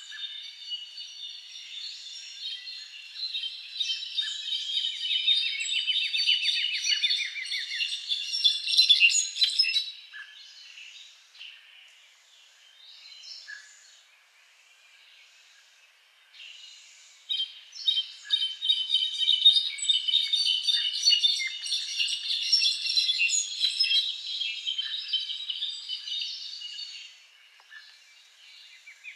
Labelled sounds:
Brown-backed Solitaire (Myadestes occidentalis)
- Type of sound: song